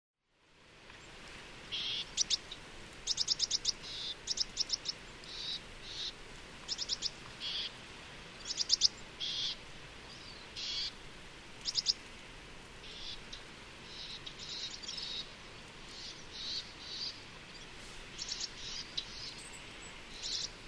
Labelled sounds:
Willow Tit (Poecile montanus)
- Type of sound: call
- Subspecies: songarus
- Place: Jeti-Öguz area, Kyrgyzstan
- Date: 2023-05-20 15:30